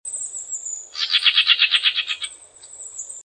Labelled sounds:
Blue-headed Vireo (Vireo solitarius)
- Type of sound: call
- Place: Congaree NP, SC, United States
- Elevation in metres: 30
- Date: 2004-11-30
- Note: scolding call